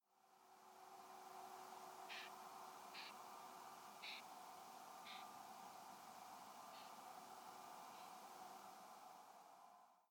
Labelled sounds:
Common Snipe (Gallinago gallinago)
- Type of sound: nocturnal flight call
- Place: Panazol, Haute-Vienne, Nouvelle-Aquitaine, France
- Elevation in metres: 300
- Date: 2023-03-21 02:09